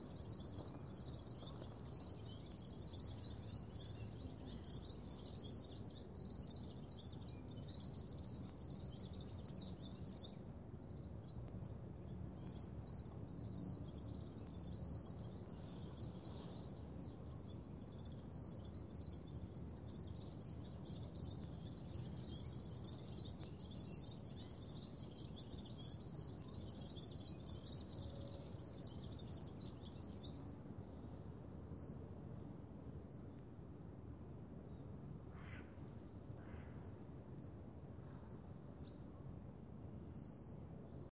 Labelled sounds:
Red-fronted Serin (Serinus pusillus)
- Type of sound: song